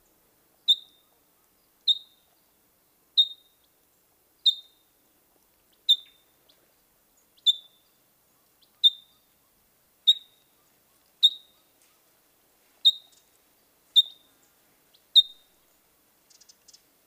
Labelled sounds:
Abert's Towhee (Melozone aberti)
- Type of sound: call